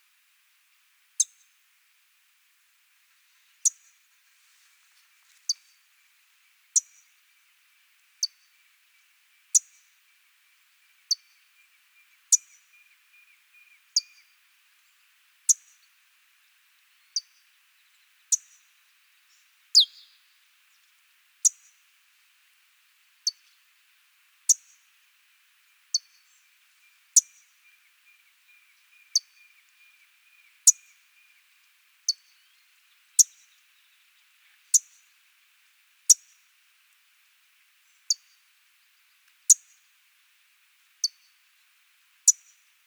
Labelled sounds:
Striped Sparrow (Oriturus superciliosus)
- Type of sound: call